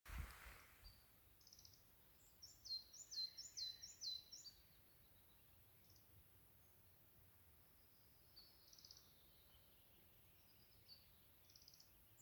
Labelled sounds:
Red-breasted Flycatcher (Ficedula parva)
- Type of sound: call, song
- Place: Brännebergsviken, Mellerud Municipality, Västra Götalands län, Sweden
- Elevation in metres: 70
- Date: 2019-06-24 07:00
- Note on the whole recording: 2:nd cycle male